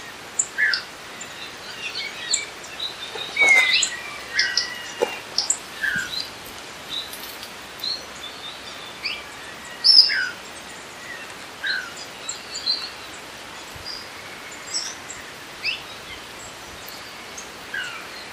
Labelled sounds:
Olivaceous Elaenia (Elaenia mesoleuca)
- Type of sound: song
- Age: adult
- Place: Goiânia, Goiás, Fazenda Lageado, Brazil
- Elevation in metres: 900
- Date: 2021-07-05 7:43